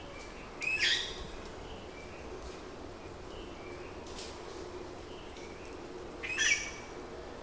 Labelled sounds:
Splendid Starling (Lamprotornis splendidus)
- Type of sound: call
- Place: Zika Forest (near Kisubi), Wakiso, Central Region, Uganda
- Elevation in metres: 1100
- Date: 2005-11-26 14:00